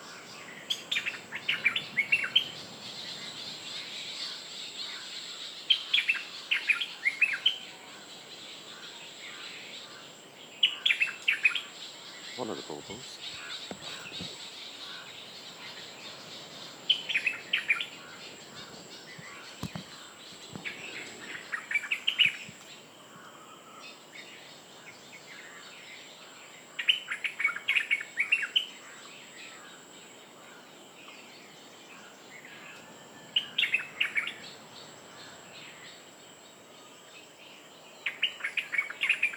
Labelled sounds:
White-browed Bulbul (Pycnonotus luteolus)
- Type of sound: song